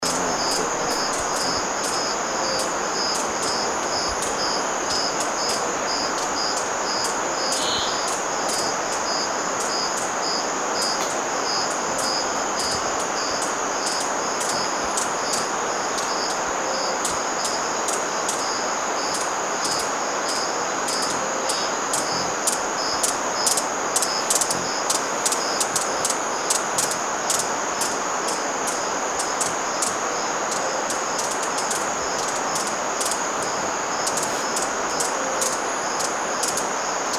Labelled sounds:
Blue-fronted Lancebill (Doryfera johannae)
- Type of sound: call
- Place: Amazonia Lodge, Madre de Dios, Peru
- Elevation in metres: 500
- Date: 2011-08-02 07:46
- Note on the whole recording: Natural vocalizations of a male foraging about 4-5m up at a purple-flowering shrub by edge of forest at Rio Alto Madre de Dios. Violet frontlet and dusky underparts noted